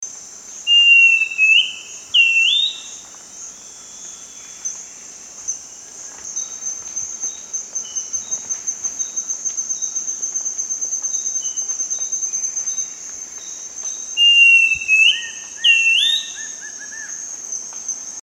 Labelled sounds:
Brown-winged Schiffornis (Schiffornis turdina)
- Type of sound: song
- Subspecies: amazonum
- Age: adult
- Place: Cirandeira Bela, Manacapuru, Amazonas, Brazil
- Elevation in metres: 20
- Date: 2020-07-02 06:30